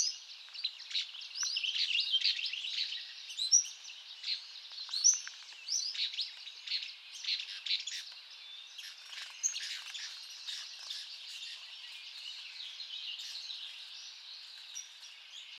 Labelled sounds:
Cordilleran Flycatcher (Empidonax occidentalis)
- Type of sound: call